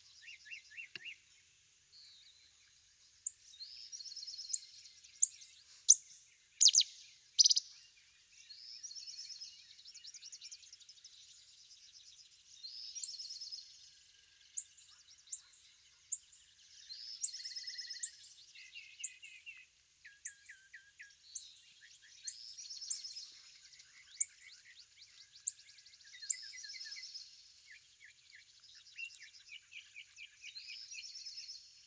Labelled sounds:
Botteri's Sparrow (Peucaea botterii)